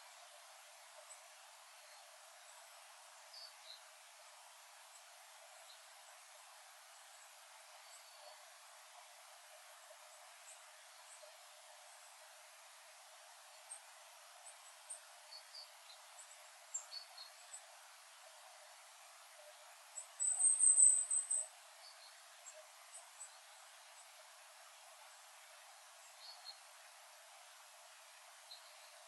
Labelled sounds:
Goldcrest (Regulus regulus)
- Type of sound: call